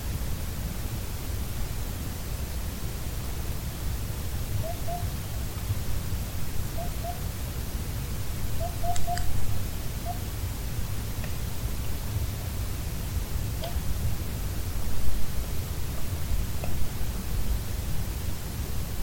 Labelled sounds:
Boreal Owl (Aegolius funereus)